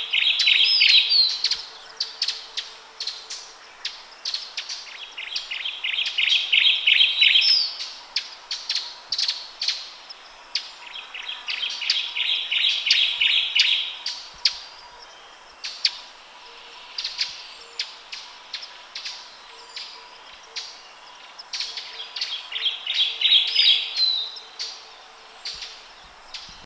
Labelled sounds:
Evergreen Forest Warbler (Bradypterus lopezi)